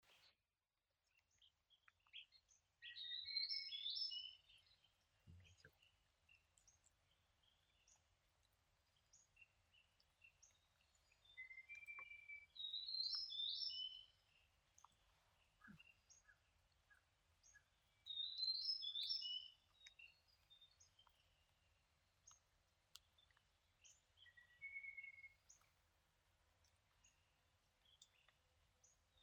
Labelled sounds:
Huet's Fulvetta (Alcippe hueti)
- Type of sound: song
- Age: adult
- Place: Daqing Valley, Hangzhou Shi, Zhejiang Sheng, China
- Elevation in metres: 100
- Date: 2022-06-11 09:30